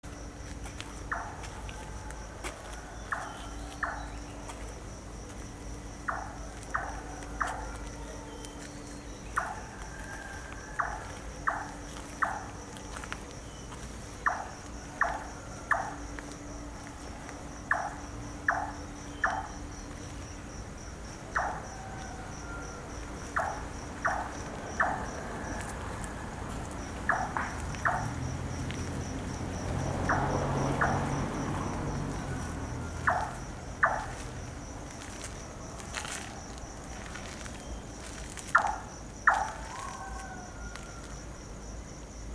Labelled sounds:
Large-tailed Nightjar (Caprimulgus macrurus)
- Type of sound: song
- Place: Tambon Sam Roi Yot, Amphoe Sam Roi Yot, Chang Wat Prachuap Khiri Khan, Thailand
- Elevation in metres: 10
- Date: 2016-01-21 06:30